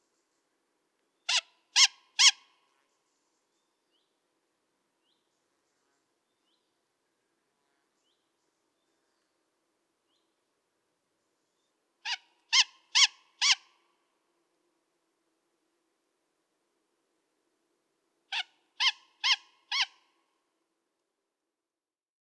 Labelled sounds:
Great Grey Owl (Strix nebulosa)
- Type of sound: begging call